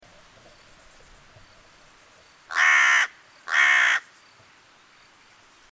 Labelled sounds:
Carrion Crow (Corvus corone)
- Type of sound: call
- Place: Topar lakes, Topar, Almaty Province, Kazakhstan
- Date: 2008-06-19